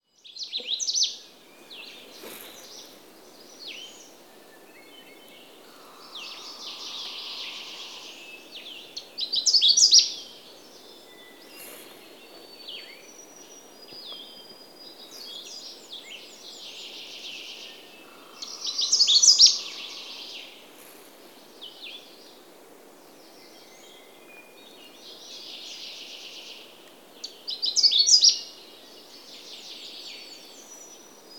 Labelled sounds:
Canada Warbler (Cardellina canadensis)
- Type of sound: song
- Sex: male
- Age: adult
- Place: Afton Road, North Marsh, Canada
- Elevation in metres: 10
- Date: 2021-05-24 07:55